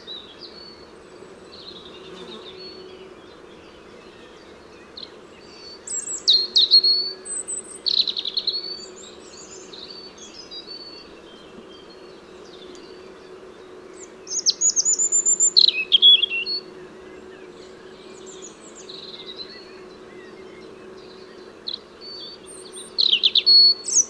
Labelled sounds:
European Robin (Erithacus rubecula)
- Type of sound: song